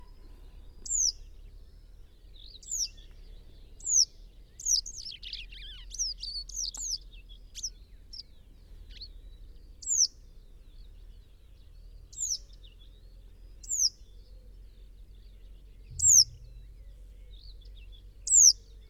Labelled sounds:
Western Yellow Wagtail (Motacilla flava)
- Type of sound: call, song
- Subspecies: flavissima
- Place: Ryedale District, (near Helperthorpe), North Yorkshire, England, United Kingdom
- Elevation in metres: 80
- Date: 2019-05-10 06:58